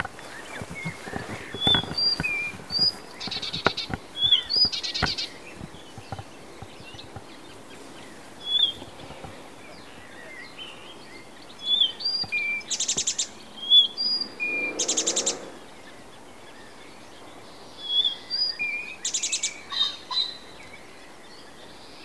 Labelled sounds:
Blyth's Reed Warbler (Acrocephalus dumetorum)
- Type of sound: anthropogenic:, call, mimicry/imitation, song
- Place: Middleton Lakes RSPB, Staffordshire, England, United Kingdom
- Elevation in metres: 60
- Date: 2021-06-19 11:30
- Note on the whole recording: Middleton Lakes RSPB reserve is a 160 hectares nature reserve comprising a mosaic of wetlands, meadows and woodland in the heart of the River Tame Valley. A 'vagrant' Blyth's Reed Warbler in Staffs, UK, and apparently holding territory : singing for second day from same willow and riverside vegetation, at between 1m and 4m from ground. No filtering applied. Description of bird: depending on light bird could appear quite greyish (a dull cold olive brown) or in the sun a bit more rufous brown especially on the primaries and fore crown. It was notably short-winged. It was also long- billed, with the upper mandible darker especially towards tip and its legs were a dark brownish grey. A light supercilium and diffuse pale eye ring gave it a distinctive face pattern. Underparts had a grey buffish wash which became lighter towards the throat and under tail covert areas